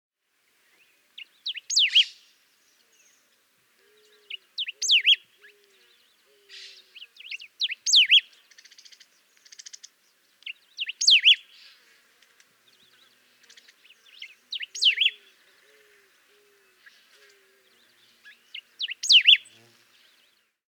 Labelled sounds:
Golden-billed Saltator (Saltator aurantiirostris)